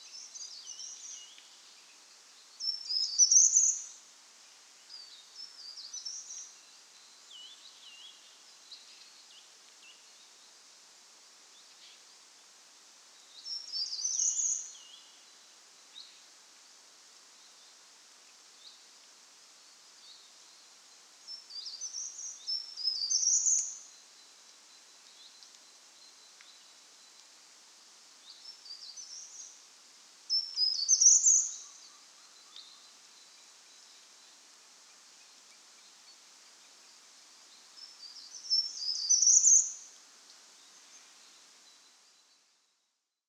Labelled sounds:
Short-toed Treecreeper (Certhia brachydactyla)
- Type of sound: song